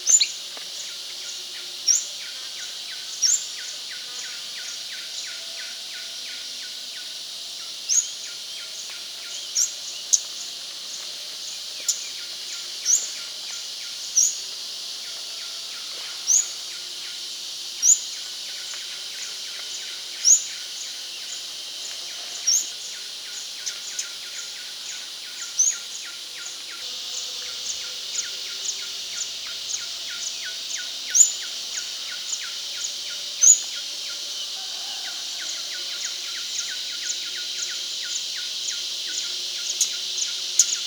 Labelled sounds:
Pygmy Flowerpecker (Dicaeum pygmaeum)
- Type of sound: call